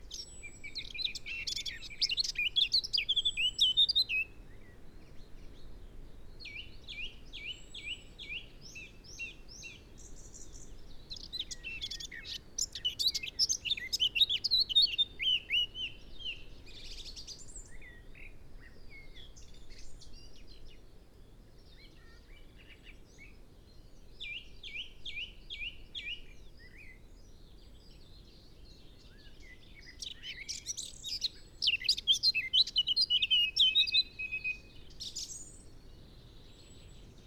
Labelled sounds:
Eurasian Blackcap (Sylvia atricapilla)
- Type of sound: song
- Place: Ryedale District (near West Lutton), North Yorkshire, England, United Kingdom
- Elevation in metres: 100
- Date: 2015-05-11 05:55